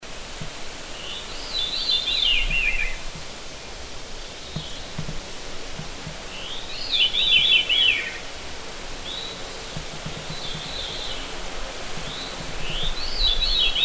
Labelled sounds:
Veery (Catharus fuscescens)
- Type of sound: song
- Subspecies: fuscescens
- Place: Cherohala Skyway, Hooper Bald, Nantahala National Forest, North Carolina, United States
- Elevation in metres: 1600
- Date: 2009-06-15